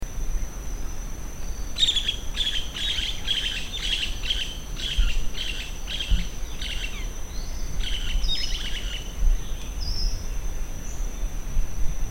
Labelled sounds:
Boat-billed Flycatcher (Megarynchus pitangua)
- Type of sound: call
- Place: Santa Cruz Cabrália, Bahia, Brazil
- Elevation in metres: 130
- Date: 2011-10-29 06:30